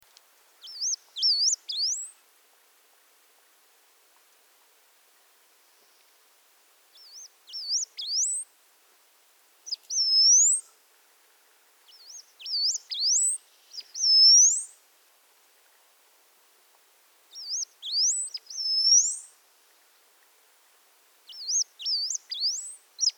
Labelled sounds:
Rufous-backed Inca Finch (Incaspiza personata)
- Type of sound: song
- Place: road to Huaylas, Ancash, Peru
- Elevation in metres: 2770
- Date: 2010-01-24 08:00
- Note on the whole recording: male and female birds countersinging; same pair as XC43682. What I think is the female bird is singing the more complex song